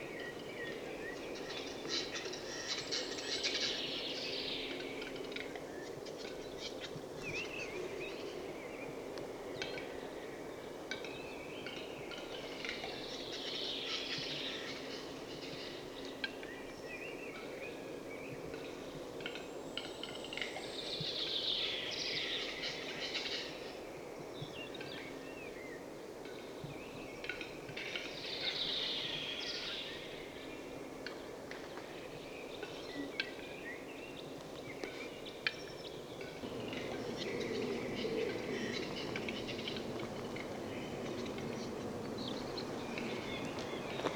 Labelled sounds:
Western Capercaillie (Tetrao urogallus)